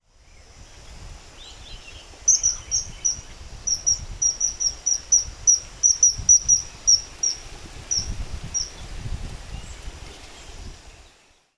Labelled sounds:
Common Kingfisher (Alcedo atthis)
- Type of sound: call
- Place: Marjal dels Moros (Sagunt), Valencia, Comunidad Valenciana, Spain
- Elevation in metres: 0
- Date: 2020-07-09 20:07
- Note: Grabado en la orilla de una laguna con vegetación palustre y arbolado de ribera (Tamarix y Populus alba)